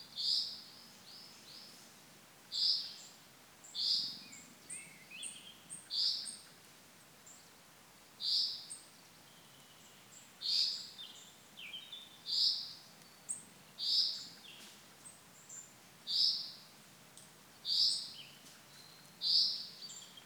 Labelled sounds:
Common Chaffinch (Fringilla coelebs)